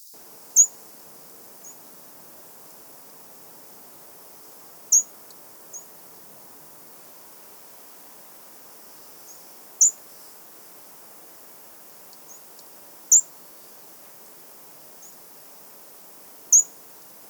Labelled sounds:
Buffy Helmetcrest (Oxypogon stuebelii)
- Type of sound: call
- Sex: male
- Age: adult
- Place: Visitorcentre ''Brisas'', Nevado del Ruiz, Colombia
- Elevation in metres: 4100
- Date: 2022-07-08 09:26